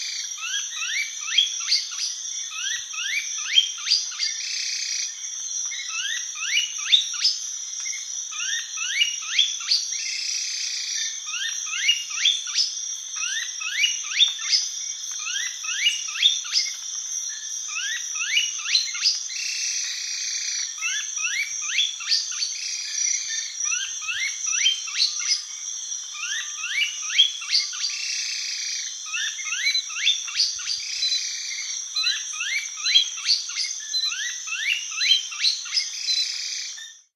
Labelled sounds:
Grey-throated Leaftosser (Sclerurus albigularis)
- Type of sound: song